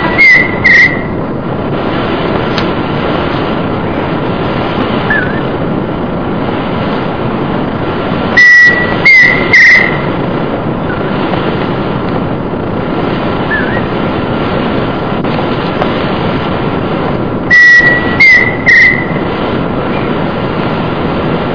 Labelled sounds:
Pheasant Cuckoo (Dromococcyx phasianellus)
- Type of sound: song